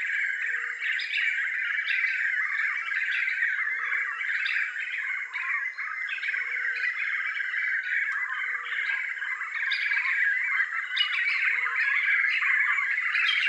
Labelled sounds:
Black-fronted Nunbird (Monasa nigrifrons)